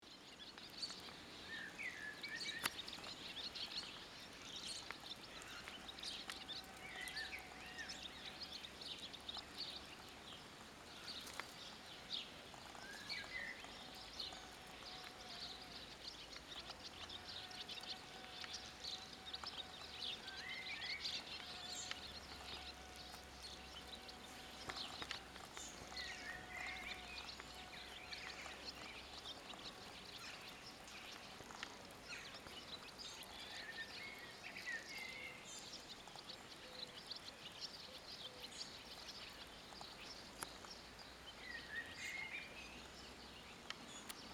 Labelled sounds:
Barn Swallow (Hirundo rustica)
- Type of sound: song
- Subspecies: rustica
- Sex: male
- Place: Toky, Pidvolochys'kyi district, Ternopil's'ka oblast, Ukraine
- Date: 2019-06-18 18:11